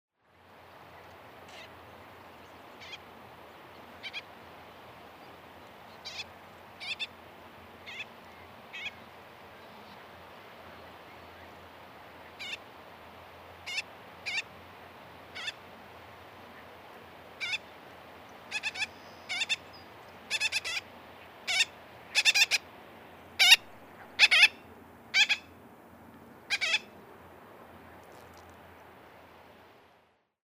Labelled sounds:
Gull-billed Tern (Gelochelidon nilotica)
- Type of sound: flight call
- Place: Poe Road, Salton Sea, Imperial County, California, United States
- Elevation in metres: -70
- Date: 2015-04-28 10:23
- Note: briefly circled my head